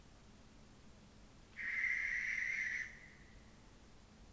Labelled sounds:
Western Barn Owl (Tyto alba)
- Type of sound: nocturnal flight call
- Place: Mortefontaine, Oise, Hauts-de-France, France
- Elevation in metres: 100
- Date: 2020-04-25 00:00